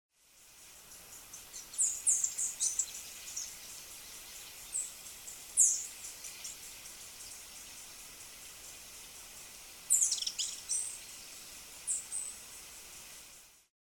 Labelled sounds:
Green-headed Tanager (Tangara seledon)
- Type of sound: call
- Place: Parque Nacion Iguazu (entrada Garganta del Diablo), Misiones, Argentina
- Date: 2003-03-17